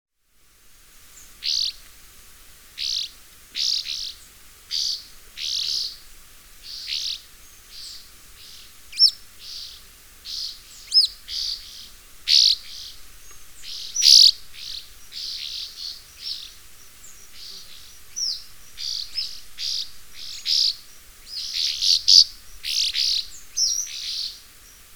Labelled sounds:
Southern Rough-winged Swallow (Stelgidopteryx ruficollis)
- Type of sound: flight call
- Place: Lençóis, Bahia, Brazil
- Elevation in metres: 340
- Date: 2020-06-20 09:30